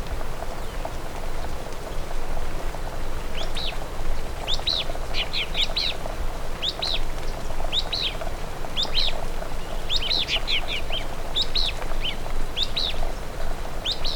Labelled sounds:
Pale-breasted Spinetail (Synallaxis albescens)
- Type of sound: song